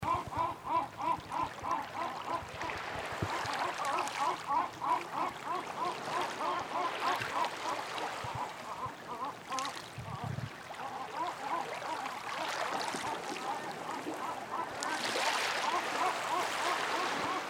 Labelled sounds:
Yellow-footed Gull (Larus livens)
- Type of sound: call
- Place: Isla Santa Catalina, Baja California Sur, Mexico
- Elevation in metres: 5
- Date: 2019-02-16 08:14
- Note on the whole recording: three adult birds interacting, seemingly set up as pair and single; many long calls, interacting, some good material but many little waves coming onshore (very restful, nice aesthetics, but . . . .); some short, deeper calls toward end